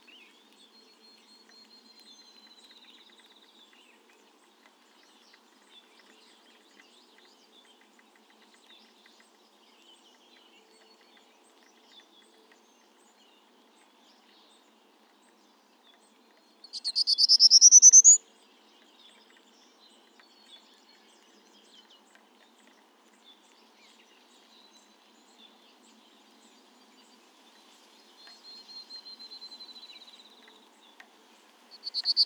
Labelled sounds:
Prairie Warbler (Setophaga discolor)
- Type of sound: song